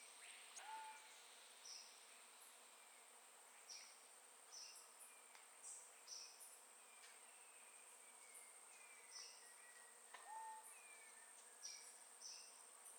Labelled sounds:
Screaming Piha (Lipaugus vociferans)
- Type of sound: song